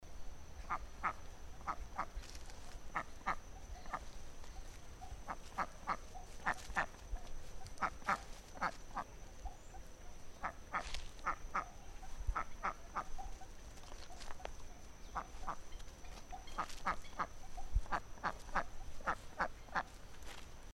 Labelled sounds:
Muscovy Duck (Cairina moschata)
- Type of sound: alarm call
- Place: Turrialba, Turrialba, Cartago, Costa Rica
- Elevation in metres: 600
- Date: 2014-02-01 03:30
- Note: Pato que apareció en el Catie, posiblemente domesticado. Lleva viviendo desde diciembre en el sitio